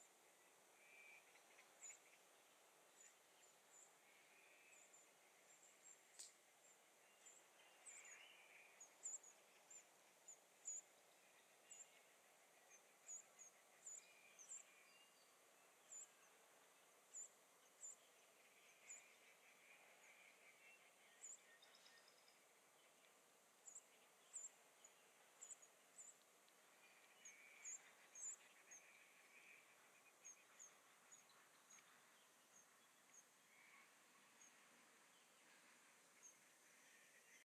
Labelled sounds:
Eurasian Hoopoe (Upupa epops)
- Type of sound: begging call